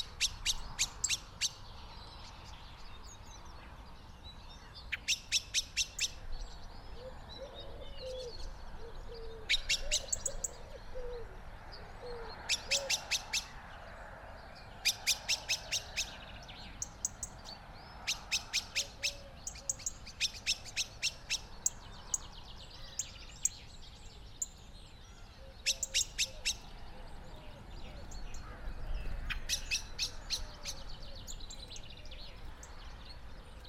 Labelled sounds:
European Robin (Erithacus rubecula)
- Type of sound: call